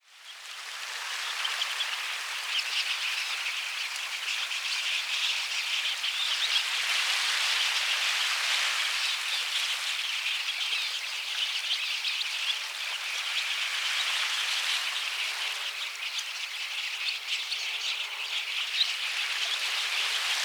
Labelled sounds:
Purple Sandpiper (Calidris maritima)
- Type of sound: call
- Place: Reykjavík, Capital Region, Iceland
- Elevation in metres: 10
- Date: 2020-01-16 12:15
- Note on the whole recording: Rocky seaside, flock about 100 birds, high pass filter 2000 Hz 12 dB, ZOOM H1n